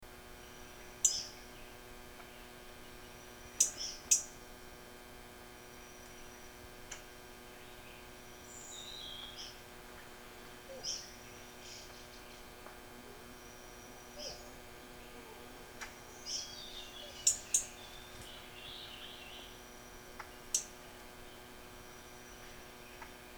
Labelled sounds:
Hainan Blue Flycatcher (Cyornis hainanus)
- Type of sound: call, song, calls & song male
- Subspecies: hainanus
- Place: Sangkrous Preychheu Community Forest, Cambodia
- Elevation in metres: 60
- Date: 2010-11-13 08:00